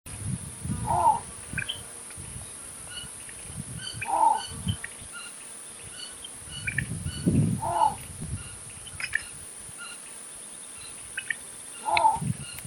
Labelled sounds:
Least Bittern (Ixobrychus exilis)
- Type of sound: call, song
- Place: 10 km S Pocone on Transpantaneira, Mato Grosso, Brazil
- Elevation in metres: 120
- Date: 2017-10-15 14:04